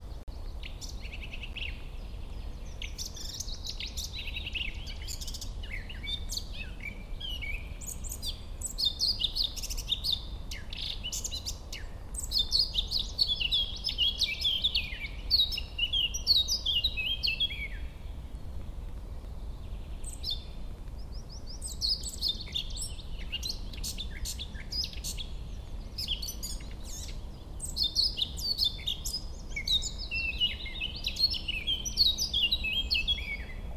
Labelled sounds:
Eurasian Blackcap (Sylvia atricapilla)
- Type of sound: song
- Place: Dahme-Spreewald (near Heidesee), Brandenburg, Germany
- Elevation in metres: 40
- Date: 2014-04-17 08:50